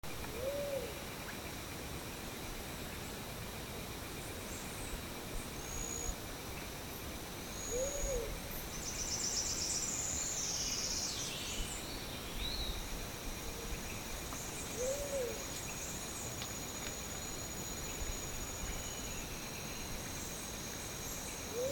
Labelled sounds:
Tolima Dove (Leptotila conoveri)
- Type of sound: song
- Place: Finca Puerto López, Vereda Buenos Aires, Nilo, Cundinamarca, Colombia
- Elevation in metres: 1350
- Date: 2014-03-16 16:00